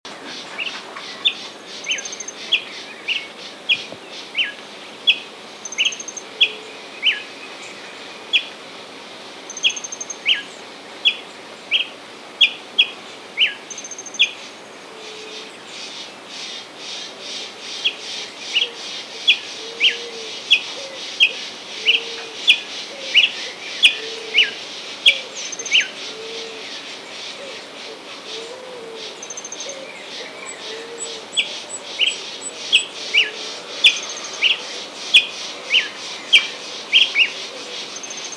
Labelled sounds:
Ruby-crowned Tanager (Tachyphonus coronatus)
- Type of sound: song
- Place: Estância Patrial, Londrina, PR, Brazil
- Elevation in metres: 577
- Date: 2008-11-25